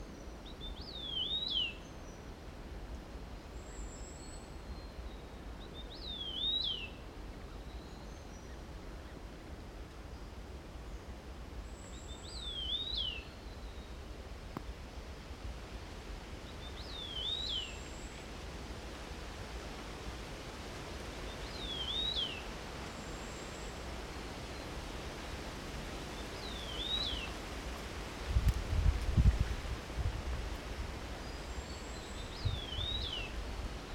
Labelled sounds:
Sunda Bush Warbler (Horornis vulcanius)
- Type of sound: call
- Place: Sabah (near Ranau), Bahagian Pantai Barat, Sabah, Malaysia
- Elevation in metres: 1600
- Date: 2023-03-25 10:48